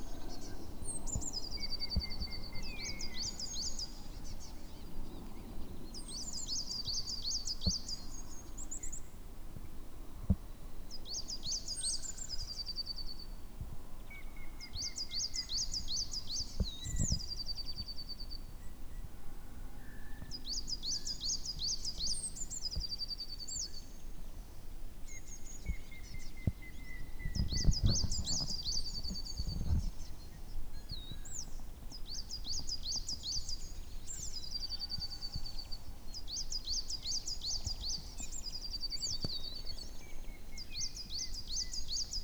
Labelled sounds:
Grey-headed Woodpecker (Picus canus)
- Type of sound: song
- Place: Vasa, Sundom, Näset, Finland
- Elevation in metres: 0
- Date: 2023-03-30 07:15